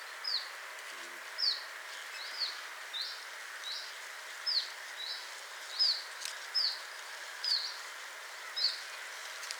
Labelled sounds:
Iberian Chiffchaff (Phylloscopus ibericus)
- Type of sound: call
- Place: Le Grau du Roi, France
- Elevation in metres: 0
- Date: 2018-03-31 07:00